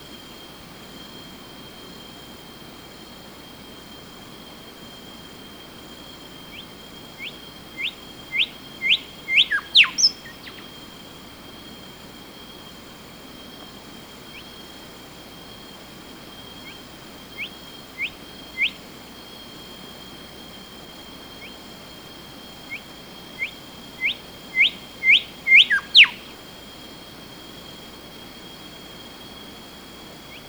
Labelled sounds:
Golden-backed Whistler (Pachycephala aurea)